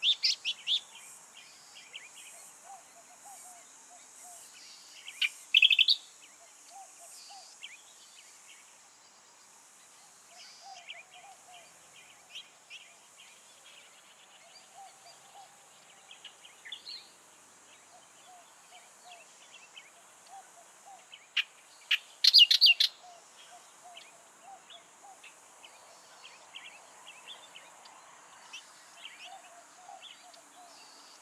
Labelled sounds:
Australian Reed Warbler (Acrocephalus australis)